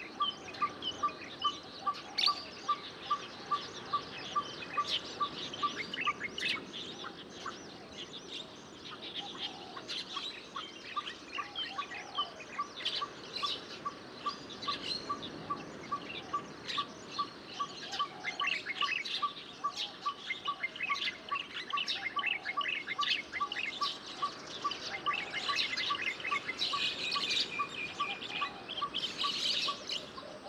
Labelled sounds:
White-breasted Waterhen (Amaurornis phoenicurus)
- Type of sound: call